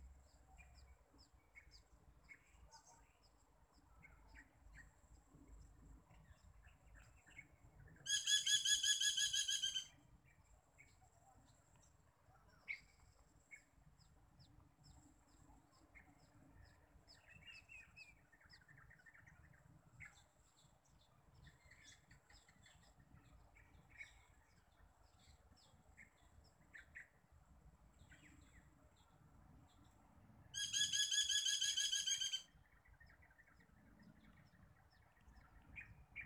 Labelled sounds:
Rufous Woodpecker (Micropternus brachyurus)
- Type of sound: song